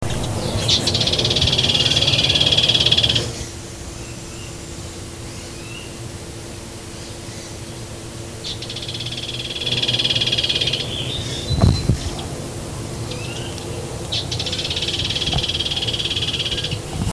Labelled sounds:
Trilling Gnatwren (Ramphocaenus melanurus)
- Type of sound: song
- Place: Cerro Blanco Reserva, Guayas, Ecuador
- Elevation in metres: 340
- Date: 1997-02-28 07:30